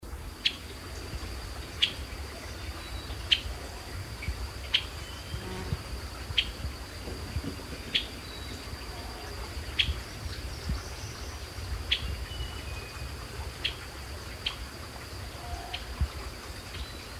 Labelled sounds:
Tooth-billed Tanager (Piranga lutea)
- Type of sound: call
- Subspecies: lutea
- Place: Azuay: upper Yunguilla Valley, Ecuador
- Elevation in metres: 1650
- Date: 2004-03-02 16:30